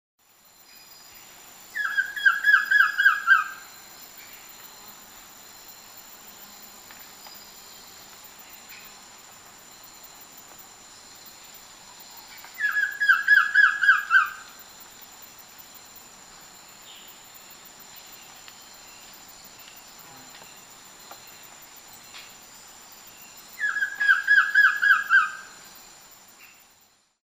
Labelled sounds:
Collared Trogon (Trogon collaris)
- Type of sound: song
- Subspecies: virginalis
- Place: Esmeraldas: Canandé Reserve, Ecuador
- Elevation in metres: 450